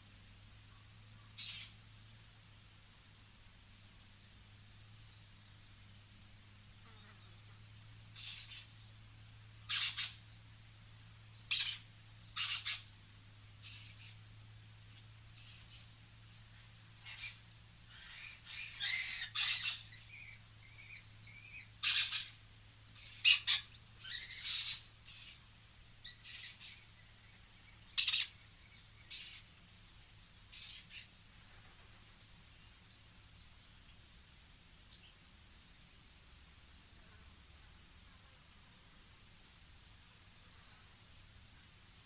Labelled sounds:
Lesser Kestrel (Falco naumanni)